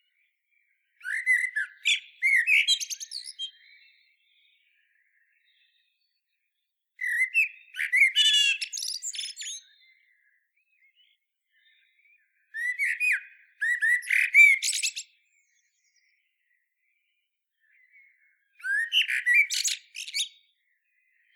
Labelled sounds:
Common Blackbird (Turdus merula)
- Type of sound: song